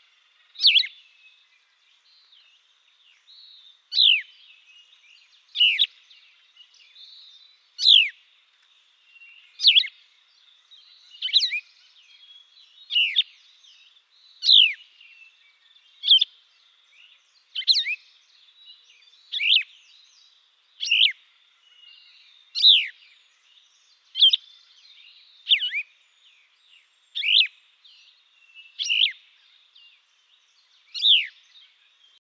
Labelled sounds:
Plumbeous Vireo (Vireo plumbeus)
- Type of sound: song